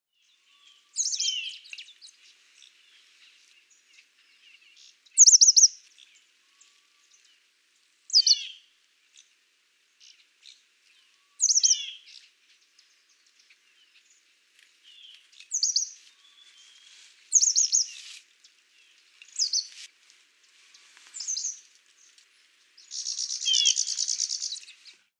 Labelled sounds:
Rufous-vented Yuhina (Yuhina occipitalis)